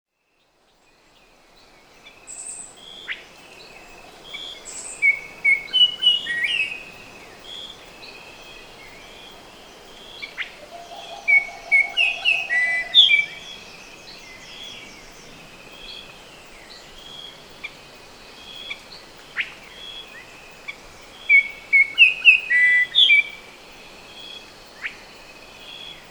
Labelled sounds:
Philippine Bulbul (Hypsipetes philippinus)
- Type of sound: song
- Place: Hamut, Baliuag, Sierra Madre Mountains, Luzon, Philippines
- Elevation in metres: 800